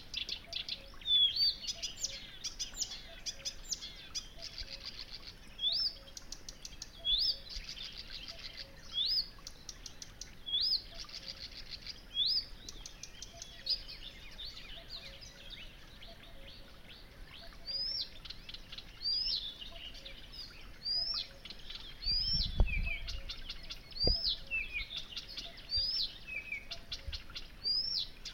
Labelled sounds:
Blyth's Reed Warbler (Acrocephalus dumetorum)
- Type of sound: song